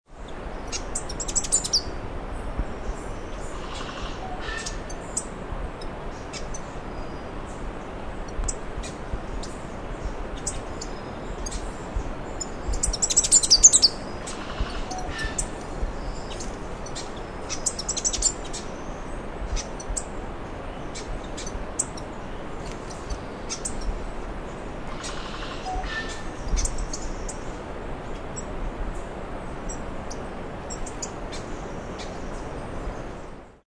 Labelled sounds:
Black-eared Hemispingus (Sphenopsis melanotis)
- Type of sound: call, song
- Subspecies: castaneicollis
- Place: San Pedro, Manu Road, Cusco, Peru
- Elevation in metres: 1400
- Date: 2010-07-02 06:25
- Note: At least 2 birds foraging with mixed flock